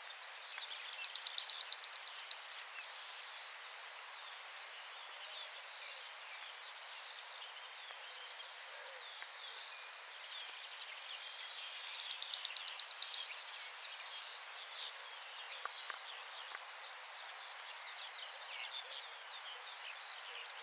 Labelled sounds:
Yellowhammer (Emberiza citrinella)
- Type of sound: song